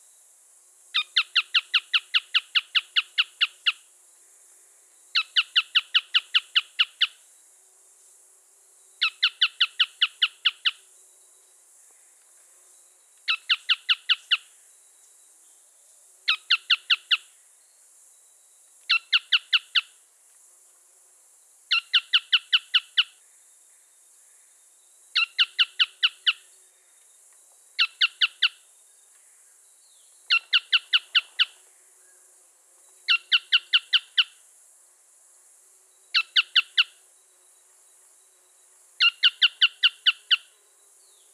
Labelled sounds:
Bolivian Tapaculo (Scytalopus bolivianus)
- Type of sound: call